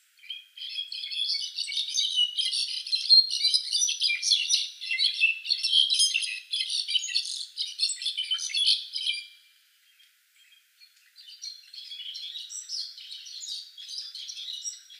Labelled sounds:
Brown-backed Solitaire (Myadestes occidentalis)
- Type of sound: song